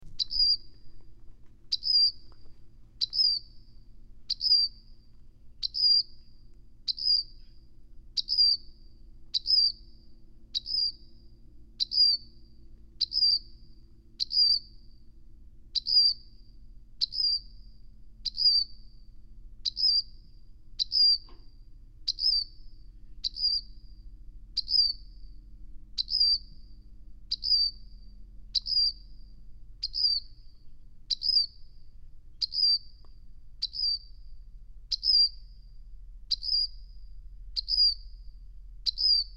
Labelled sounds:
Rock Wren (Salpinctes obsoletus)
- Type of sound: call
- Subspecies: obsoletus
- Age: adult
- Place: Wenden, La Paz County, Arizona, United States
- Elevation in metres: 380
- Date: 2019-11-30 12:34